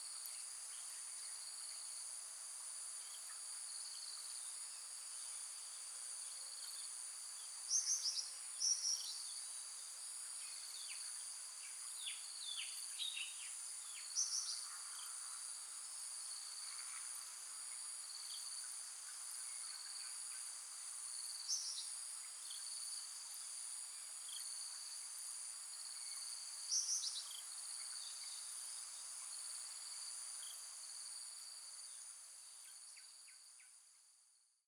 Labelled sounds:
Black-winged Flycatcher-shrike (Hemipus hirundinaceus)